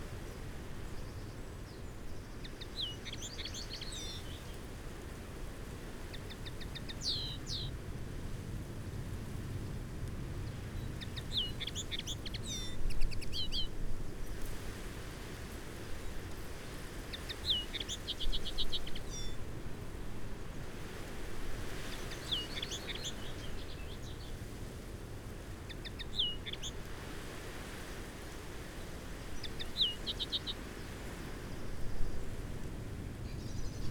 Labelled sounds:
Common Linnet (Linaria cannabina)
- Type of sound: song
- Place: Ryedale District (near West Heslerton), North Yorkshire, England, United Kingdom
- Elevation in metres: 140
- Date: 2017-05-03 08:00